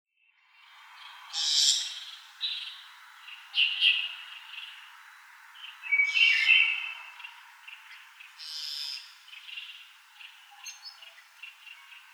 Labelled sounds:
Red-billed Starling (Spodiopsar sericeus)
- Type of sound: call
- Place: Tianlin Community, Shanghai, China
- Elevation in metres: 10
- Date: 2021-05-09 07:00